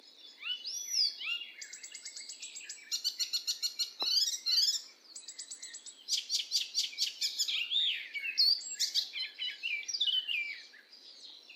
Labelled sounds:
Icterine Warbler (Hippolais icterina)
- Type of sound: song
- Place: Oder-Spree (near Storkow), Brandenburg, Germany
- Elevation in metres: 40
- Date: 2023-05-17 05:15